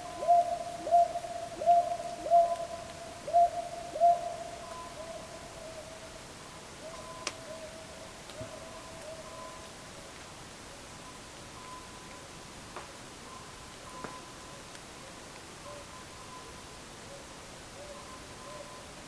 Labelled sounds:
Northern Boobook (Ninox japonica)
- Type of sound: song